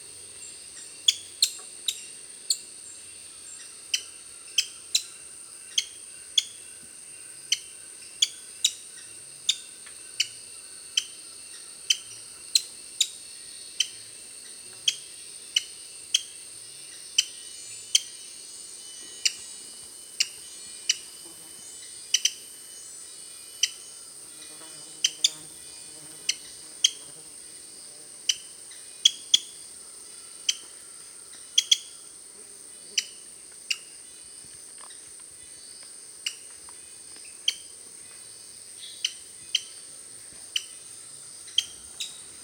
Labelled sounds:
Snethlage's Tody-Tyrant (Hemitriccus minor)
- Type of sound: call
- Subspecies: pallens
- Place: Linha C-1, Porto Velho-Humaità road, Rondônia, Brazil
- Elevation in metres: 90
- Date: 2023-10-01 08:00